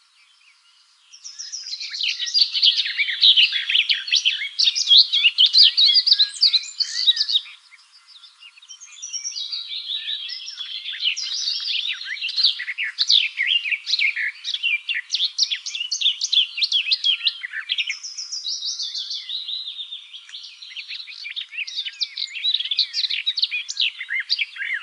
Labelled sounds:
Garden Warbler (Sylvia borin)
- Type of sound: song